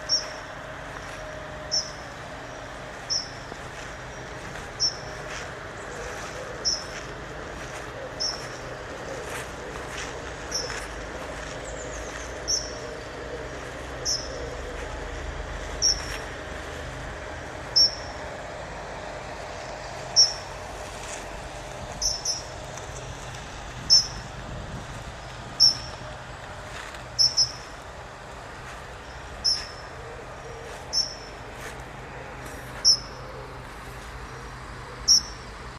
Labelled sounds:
Common Kingfisher (Alcedo atthis)
- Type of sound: call